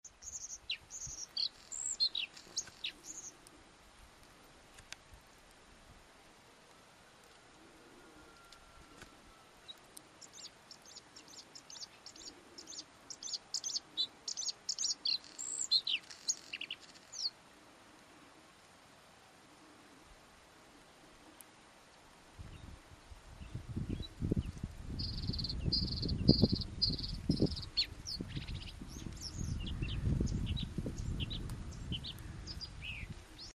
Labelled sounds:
Bluethroat (Luscinia svecica)
- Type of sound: song
- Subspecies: volgae
- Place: Toky, Pidvolochys'kyi district, Ternopil's'ka oblast, Ukraine
- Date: 2017-04-17 11:02